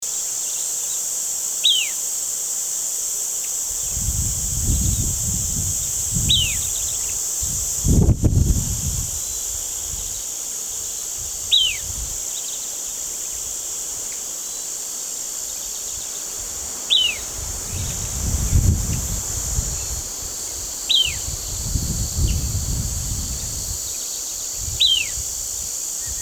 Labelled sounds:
Large Elaenia (Elaenia spectabilis)
- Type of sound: call
- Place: Boyuibe Road, Bolivia
- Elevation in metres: 800
- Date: 2018-12-12 07:40